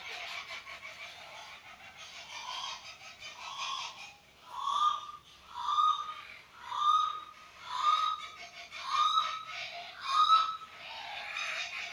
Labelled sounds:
Channel-billed Cuckoo (Scythrops novaehollandiae)